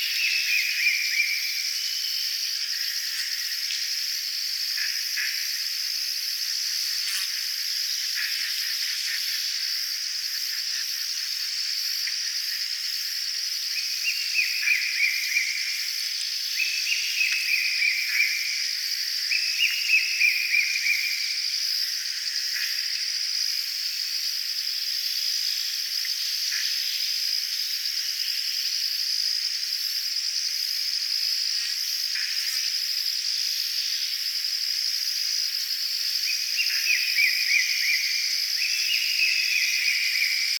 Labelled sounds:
Barred Long-tailed Cuckoo (Cercococcyx montanus)
- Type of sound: song